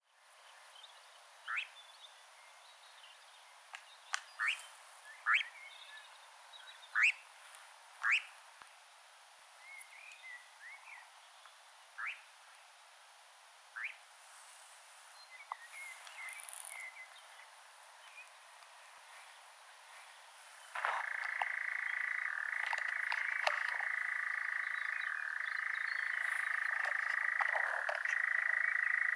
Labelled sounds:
European Nightjar (Caprimulgus europaeus)
- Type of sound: call, flight call, song
- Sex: female, male
- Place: Bankje SC81 - Bench (near Schoorl), Bergen, Noord-Holland, Netherlands
- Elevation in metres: 0
- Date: 2019-05-23 22:04
- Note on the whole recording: three birds displaying, singing and chasing each other. most clicks you hear are bird-produced, not me touching the recorder ... there are some short blank parts in the recording where I removed more than one minute of inactivity. shorter removals and adjustments are not marked. there has been some slight highpass filtering and some mild normalization